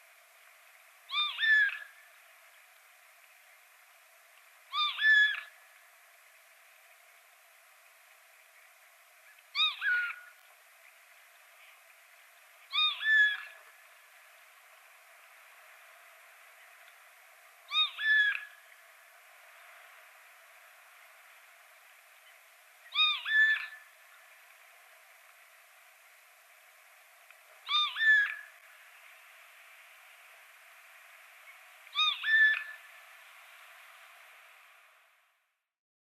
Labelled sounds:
Eurasian Jay (Garrulus glandarius)
- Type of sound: song